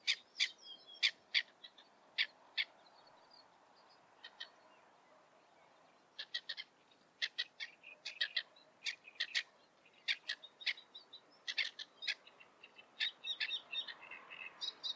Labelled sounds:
Black-headed Gull (Chroicocephalus ridibundus)
- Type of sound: flight call
- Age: adult
- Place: Gmina Podegrodzie (near Podrzecze), nowosądecki, Małopolskie, Poland
- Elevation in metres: 300
- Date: 2022-06-06 13:00